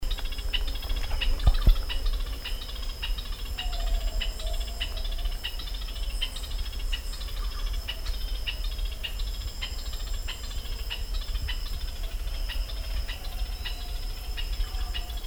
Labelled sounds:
Rufous-capped Spinetail (Synallaxis ruficapilla)
- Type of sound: song
- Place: Lençois, Bahia. Road to Remanso, Brazil
- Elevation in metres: 480
- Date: 1998-03-02 07:29
- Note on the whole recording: humid forest - two cuts - first probably natural. For ssp "chapadadiamantinensis" see discussion on XC80910 and related forum topic 12610